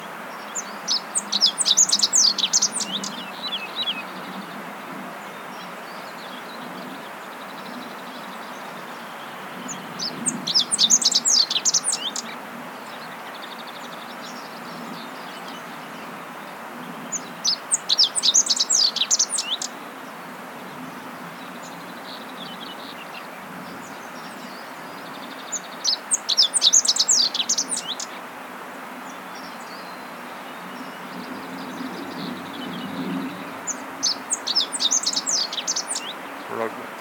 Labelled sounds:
Rock Bunting (Emberiza cia)
- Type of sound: song
- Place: Apnia, Samtskhe-Javakheti, Georgia
- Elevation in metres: 1400
- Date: 2023-05-18 08:00